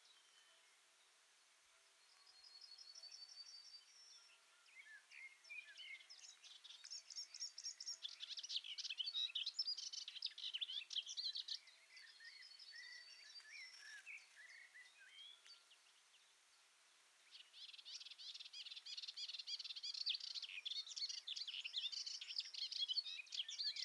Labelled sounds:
Melodious Warbler (Hippolais polyglotta)
- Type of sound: song